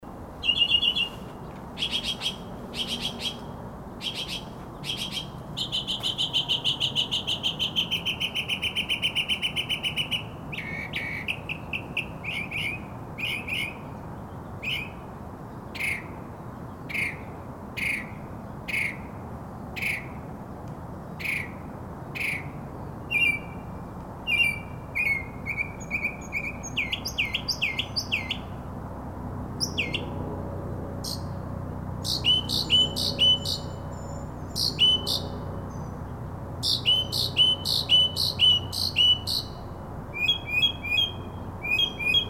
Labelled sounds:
Northern Mockingbird (Mimus polyglottos)
- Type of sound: song
- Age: adult
- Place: Sacramento, Sacramento County, California, United States
- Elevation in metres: 10
- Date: 2017-06-10 06:43
- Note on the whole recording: long sequence including lots of imitation